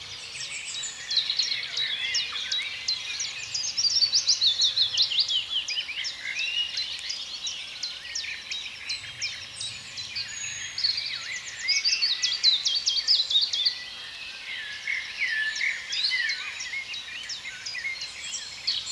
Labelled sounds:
Willow Warbler (Phylloscopus trochilus)